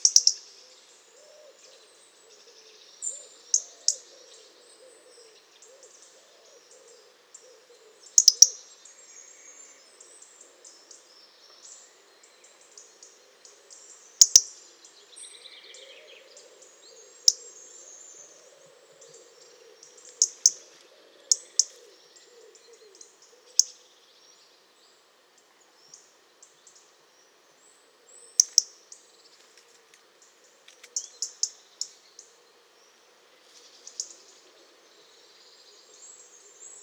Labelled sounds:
European Robin (Erithacus rubecula)
- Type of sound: "tek" call, call
- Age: juvenile
- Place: Gambaiseuil, Yvelines, Île-de-France, France
- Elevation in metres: 150
- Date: 2020-07-19 07:00